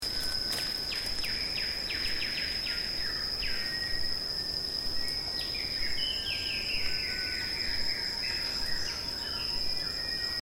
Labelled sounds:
Yellow-lored Bristlebill (Bleda notatus)
- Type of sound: call, song
- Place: Mbam et Djerem National Park, WCS research station for Chimpanzee studies, main camp, Cameroon
- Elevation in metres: 750
- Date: 2019-03-04 08:30
- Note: Another cut of the male as XC498523, but 5 minutes later